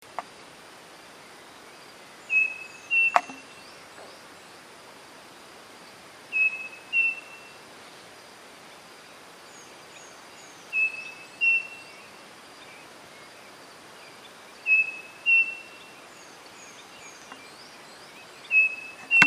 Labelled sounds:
Striped Cuckoo (Tapera naevia)
- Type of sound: call
- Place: Palma Sola, Santa Catarina, Brazil
- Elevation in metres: 850
- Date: 2013-09-10 17:30